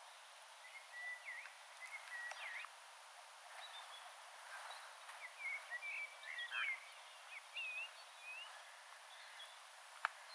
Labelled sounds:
European Nightjar (Caprimulgus europaeus)